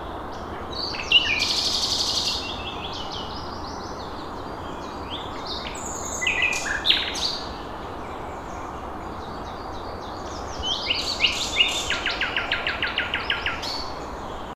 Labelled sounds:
Common Nightingale (Luscinia megarhynchos)
- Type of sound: song